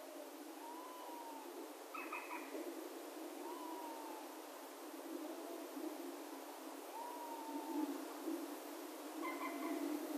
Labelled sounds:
Tawny Owl (Strix aluco)
- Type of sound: subsong